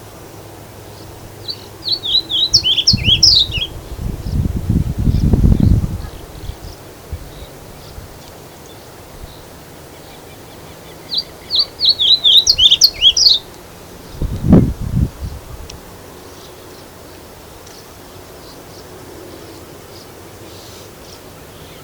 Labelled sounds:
Southern Yellowthroat (Geothlypis velata)
- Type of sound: song
- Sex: male
- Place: Laguna del Diario, Maldonado, Uruguay
- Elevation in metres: 5
- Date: 2012-12-17 09:00